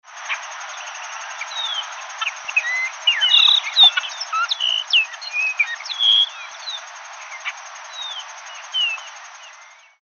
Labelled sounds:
Greyish Baywing (Agelaioides badius)
- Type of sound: song
- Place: Otamendi, Campana, Buenos Aires, Argentina
- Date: 2001-11-20